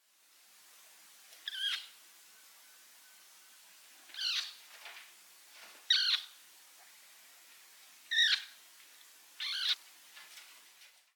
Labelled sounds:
Common Tern (Sterna hirundo)
- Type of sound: nocturnal flight call
- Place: Arrondissement de Chinon (near Savigné-sur-Lathan), Indre-et-Loire, Centre-Val de Loire, France
- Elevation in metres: 90
- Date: 2023-04-08 03:59